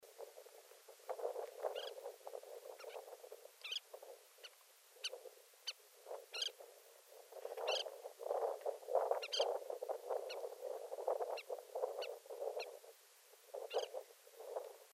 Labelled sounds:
Collared Pratincole (Glareola pratincola)
- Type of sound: call
- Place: Tsilynne, Ukraine
- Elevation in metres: 2
- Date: 2009-08-04 12:00